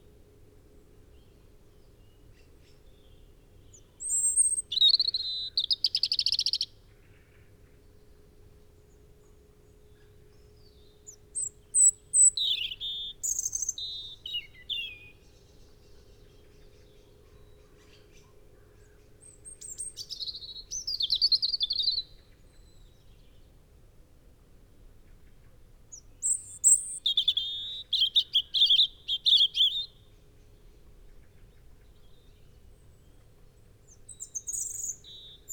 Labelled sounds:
European Robin (Erithacus rubecula)
- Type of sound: song